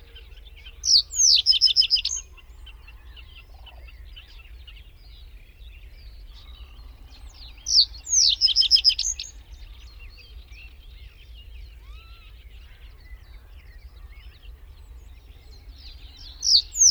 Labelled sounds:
Common Reed Bunting (Emberiza schoeniclus)
- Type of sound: song